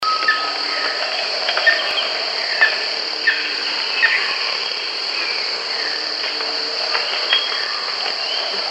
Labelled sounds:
Snow-capped Manakin (Lepidothrix nattereri)
- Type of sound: call
- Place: TI Coatá-Laranjal, south of Borba, AM, Brazil
- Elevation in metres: 30
- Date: 2006-02-07 08:00